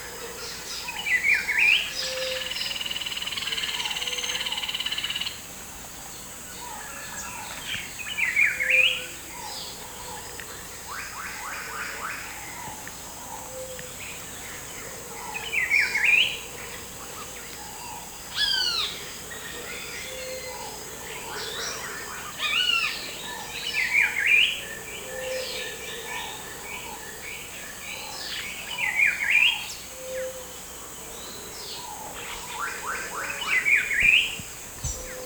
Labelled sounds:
Rufous-browed Peppershrike (Cyclarhis gujanensis)
- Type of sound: song